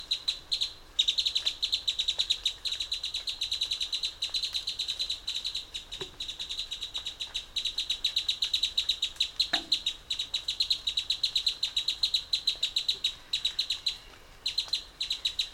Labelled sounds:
Curve-winged Sabrewing (Pampa curvipennis)
- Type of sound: alarm call
- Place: Xalapa-Enríquez, Xalapa, Veracruz, Mexico
- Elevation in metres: 1400
- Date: 2021-01-17 09:00
- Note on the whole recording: wildtronics mono amplified TAscam Dr05 Seen a Azure-crowned Hummer, but this alarm call fit better for CWSA